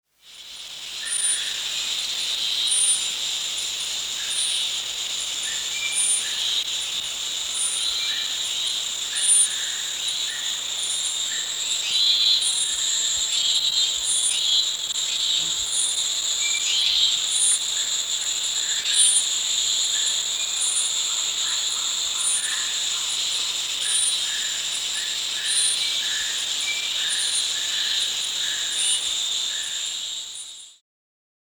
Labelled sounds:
Bornean Stubtail (Urosphena whiteheadi)
- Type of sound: song
- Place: Mount Kinabalu, Sabah, Borneo, Malaysia
- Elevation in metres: 1700